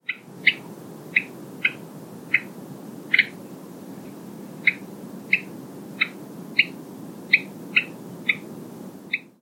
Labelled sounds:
Radde's Warbler (Phylloscopus schwarzi)
- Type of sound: call
- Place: Rechka Mishiha village at Baikal Ringing Station, Tankhoy, Irkutsk, Russian Federation
- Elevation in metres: 460
- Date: 2019-05-30 07:00